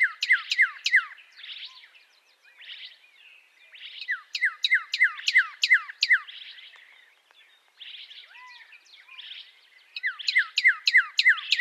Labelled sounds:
Pyrrhuloxia (Cardinalis sinuatus)
- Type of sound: song